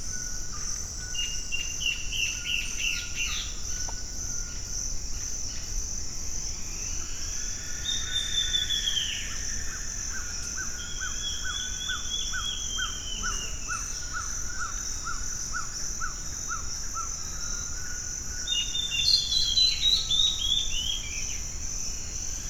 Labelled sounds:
Southern Chestnut-tailed Antbird (Sciaphylax hemimelaena)
- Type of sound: song